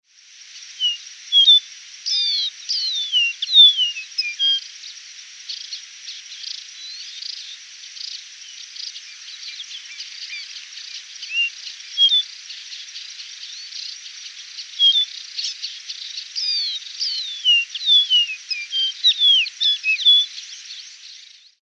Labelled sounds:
Dark-throated Seedeater (Sporophila ruficollis)
- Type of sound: song
- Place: Puente Barral, 25 de Mayo, Buenos Aires, Argentina
- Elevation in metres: 25
- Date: 2006-04-02